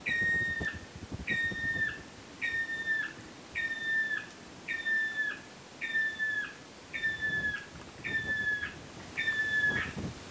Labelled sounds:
Muisca Antpitta (Grallaria rufula)
- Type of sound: call, song
- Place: Guayabetal, Cundinamarca, Colombia
- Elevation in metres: 2300
- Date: 2021-12-07 08:00